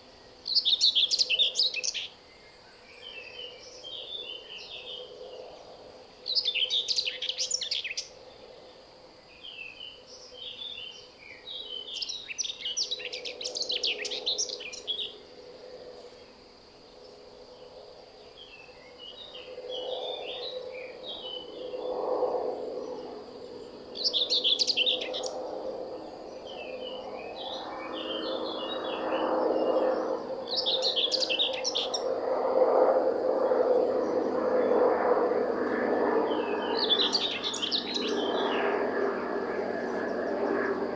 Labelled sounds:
Common Whitethroat (Curruca communis)